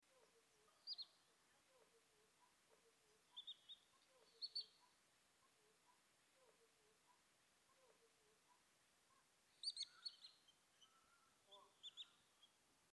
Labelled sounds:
Wood Sandpiper (Tringa glareola)
- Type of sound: call, flight call
- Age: adult
- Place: Cape Nanhui, China
- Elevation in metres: 0
- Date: 2023-09-10 5:58